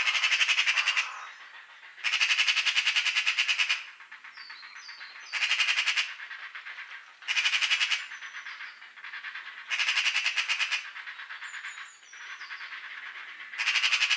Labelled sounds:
Eurasian Magpie (Pica pica)
- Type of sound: alarm call